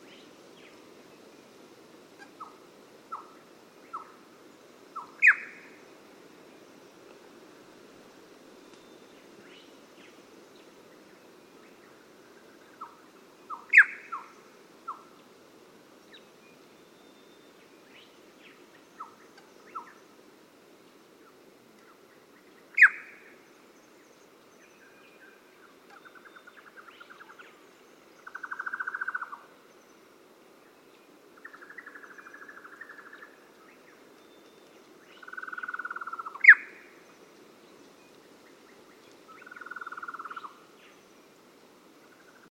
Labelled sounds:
Yellow-throated Honeyeater (Nesoptilotis flavicollis)
- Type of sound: Call